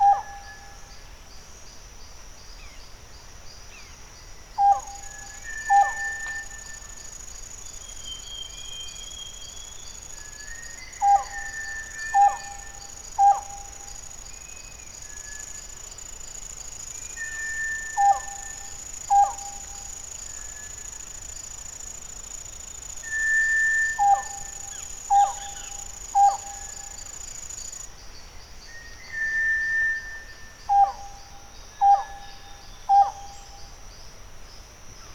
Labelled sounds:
Amazonian Antpitta (Hylopezus berlepschi)
- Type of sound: song